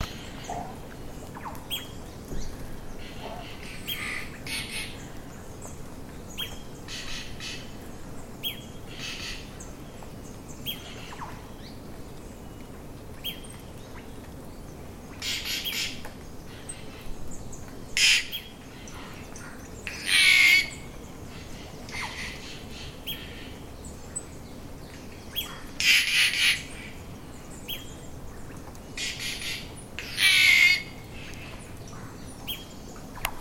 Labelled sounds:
Pale-edged Flycatcher (Myiarchus cephalotes)
- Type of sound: dawn song
- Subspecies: cephalotes
- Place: Cabañas San Isidro, Cosanga, Napo, Ecuador
- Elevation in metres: 2000
- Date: 2010-09-17 06:17